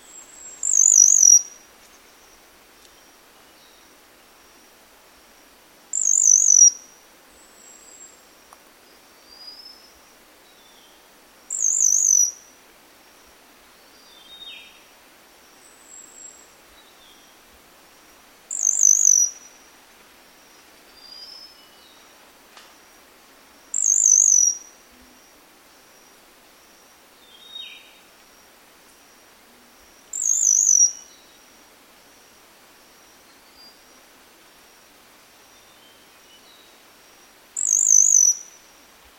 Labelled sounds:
Sulawesi Bush Warbler (Locustella castanea)
- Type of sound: song